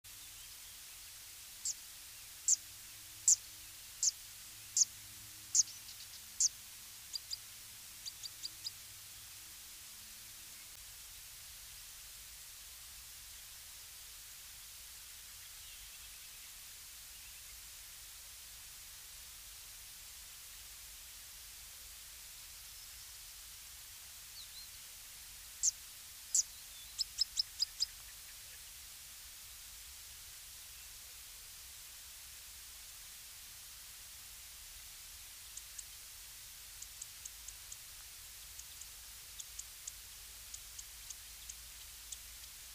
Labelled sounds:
Zitting Cisticola (Cisticola juncidis)
- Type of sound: call, song
- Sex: male
- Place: corredor verde del guadiamar, sevilla, andalucía, Spain
- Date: 2016-01-27